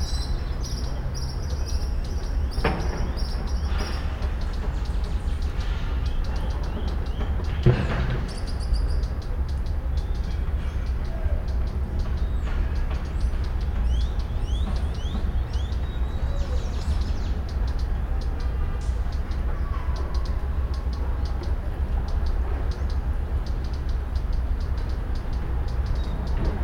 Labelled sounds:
Green Kingfisher (Chloroceryle americana)
- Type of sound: song